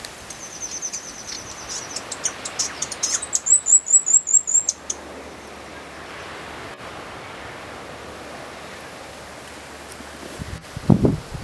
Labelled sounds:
New Zealand Fantail (Rhipidura fuliginosa)
- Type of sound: song
- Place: Waikanae, Kapiti Coast District, Wellington, New Zealand
- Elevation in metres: 0
- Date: 2015-12-05 13:30